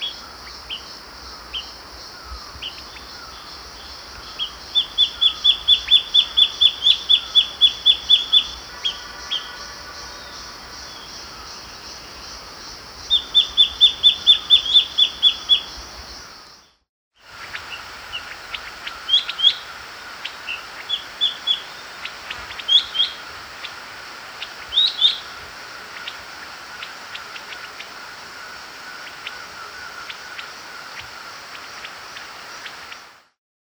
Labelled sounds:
Himalayan Cutia (Cutia nipalensis)